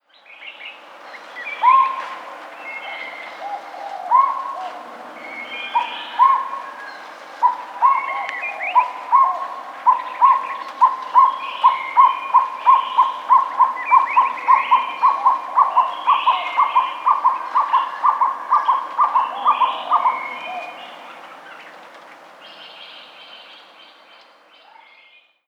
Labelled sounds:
Asian Barred Owlet (Glaucidium cuculoides)
- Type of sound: song
- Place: Pha Chang Park, Wiang Chai District, Chiang Rai, Thailand
- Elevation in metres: 400
- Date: 2023-12-23 10:15